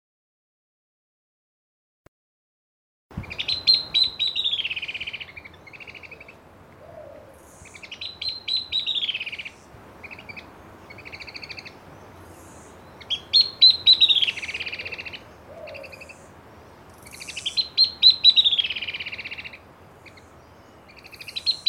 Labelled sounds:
Line-cheeked Spinetail (Cranioleuca antisiensis)
- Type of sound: song